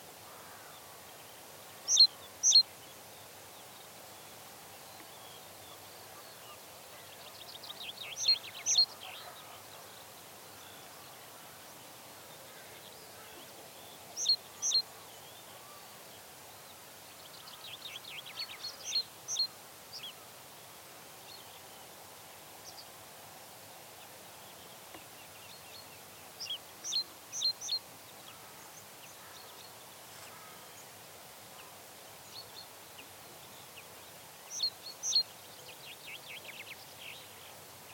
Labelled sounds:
Common Reed Bunting (Emberiza schoeniclus)
- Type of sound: song
- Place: Kalmthout, Antwerpen, Vlaanderen, Belgium
- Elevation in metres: 10
- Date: 2021-03-06 00:00